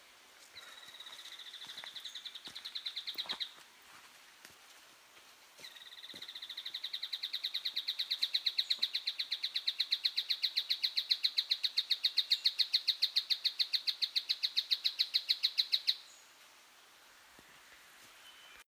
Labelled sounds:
Silvery-fronted Tapaculo (Scytalopus argentifrons)
- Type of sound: song
- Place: Cerro Punta, Bugaba, Provincia de Chiriquí, Panama
- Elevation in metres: 2400
- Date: 2017-03-29 16:00